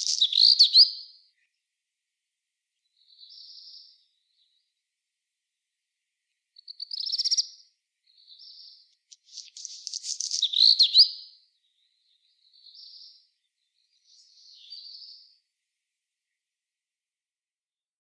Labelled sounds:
Black Redstart (Phoenicurus ochruros)
- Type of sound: song